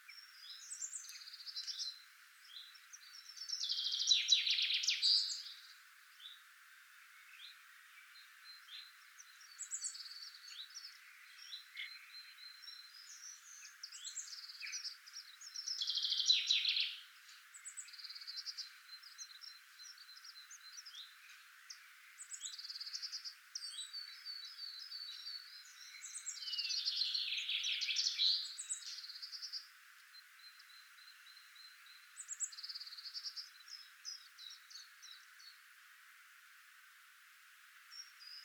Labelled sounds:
Common Chaffinch (Fringilla coelebs)
- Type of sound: song